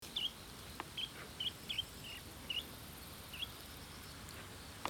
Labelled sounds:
Long-toed Stint (Calidris subminuta)
- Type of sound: flight call
- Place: Dalian, China
- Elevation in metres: 0
- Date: 2015-09-02 16:30
- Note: A small group actively flying around wetlands